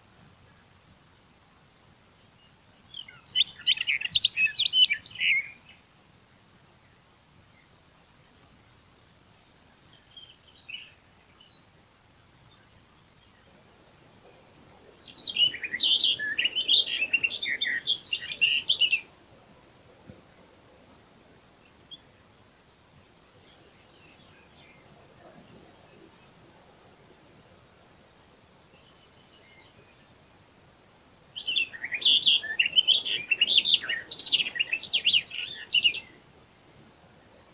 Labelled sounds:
Barred Warbler (Curruca nisoria)
- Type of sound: song